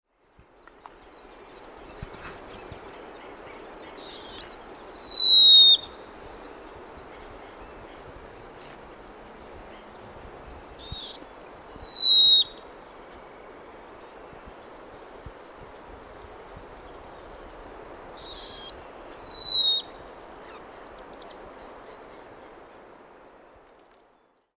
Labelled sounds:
Buff-breasted Mountain Tanager (Dubusia taeniata)
- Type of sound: song
- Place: BioAndina Reserve, Guasca, Cundinamarca, Colombia
- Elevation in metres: 2900
- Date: 2016-01-11 06:30